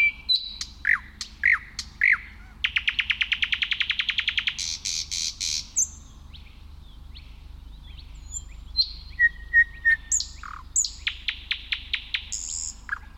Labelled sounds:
Thrush Nightingale (Luscinia luscinia)
- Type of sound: song